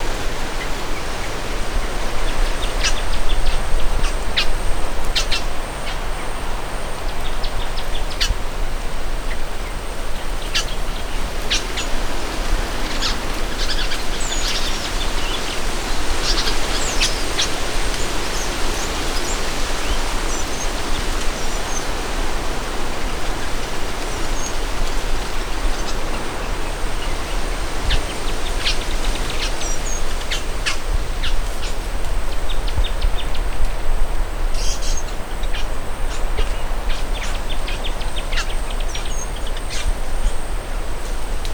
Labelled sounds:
Long-billed Bernieria (Bernieria madagascariensis)
- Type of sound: call
- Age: adult, juvenile
- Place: Montagne des Français, Madagascar
- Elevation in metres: 320
- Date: 2021-05-08 11:10
- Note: Flock of ~5 adult and juv. Probably a family group